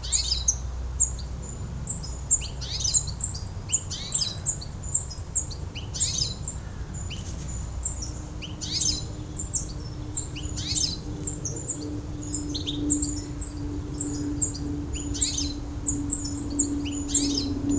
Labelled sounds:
European Goldfinch (Carduelis carduelis)